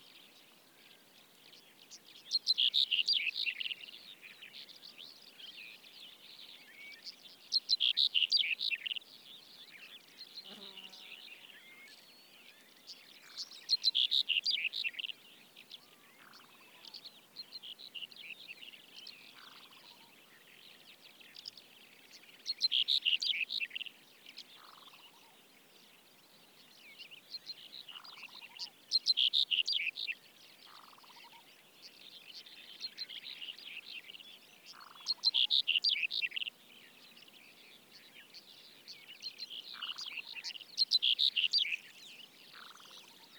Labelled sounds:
Red-headed Bunting (Emberiza bruniceps)
- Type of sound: song
- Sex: male
- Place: Taukum Desert, Kazakhstan
- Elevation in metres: 400
- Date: 2022-06-16 07:20
- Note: Third bird of four. See note at XC736910